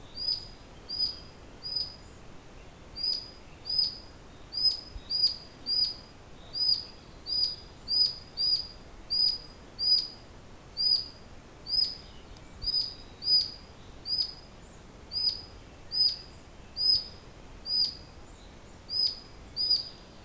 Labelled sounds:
Collared Flycatcher (Ficedula albicollis)
- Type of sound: song